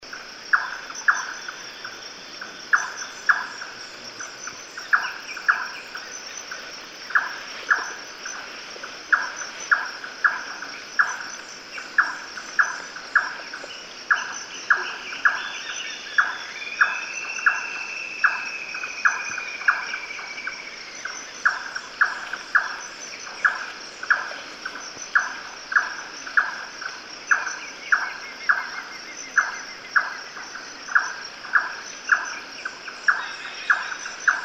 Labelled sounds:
Large-tailed Nightjar (Caprimulgus macrurus)
- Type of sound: song
- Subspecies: schlegelii
- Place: Varirata National Park, Central Province, Papua New Guinea
- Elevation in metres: 850
- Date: 2007-06-20 06:07